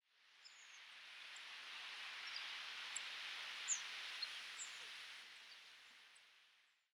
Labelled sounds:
Olive-backed Pipit (Anthus hodgsoni)
- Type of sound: flight call
- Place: Vlissingen, Veere, Zeeland, Netherlands
- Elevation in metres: 20
- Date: 2022-10-19 10:33